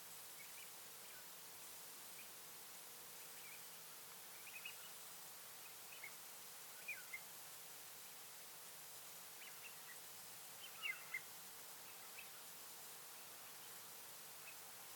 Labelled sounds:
Eurasian Wigeon (Mareca penelope)
- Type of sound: nocturnal flight call
- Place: Berlin, Berlin, Germany
- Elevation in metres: 50
- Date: 2021-04-23 04:00
- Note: Would appreciate support in identifying this flyover